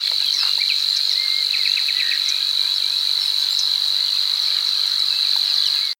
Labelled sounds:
Savi's Warbler (Locustella luscinioides)
- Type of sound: song
- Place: Rhineland-Palatinate (near Worms), Darmstadt, Rheinland-Pfalz, Germany
- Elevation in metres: 90
- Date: 2017-05-28 07:00